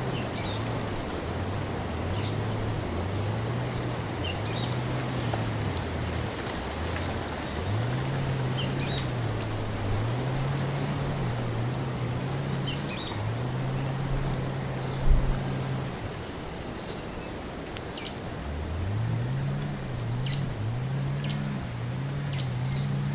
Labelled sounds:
Sooty-fronted Spinetail (Synallaxis frontalis)
- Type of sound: song